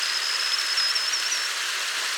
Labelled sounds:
Plumbeous Water Redstart (Phoenicurus fuliginosus)
- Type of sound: song
- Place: Qijiawan River, Taiwan
- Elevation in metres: 1900
- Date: 2020-01-20 16:00